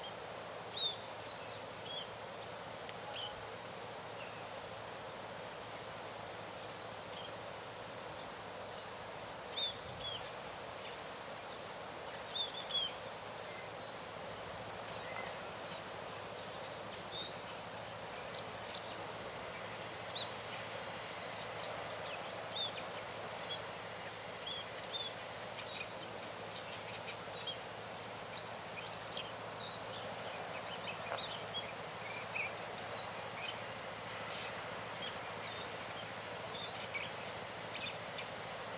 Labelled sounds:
Scaly-breasted Munia (Lonchura punctulata)